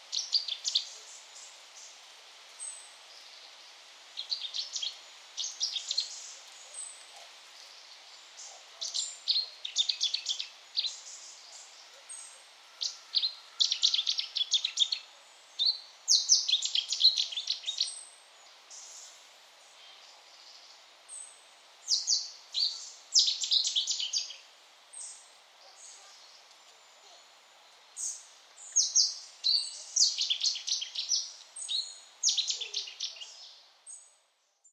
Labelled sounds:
Cetti's Warbler (Cettia cetti)
- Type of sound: song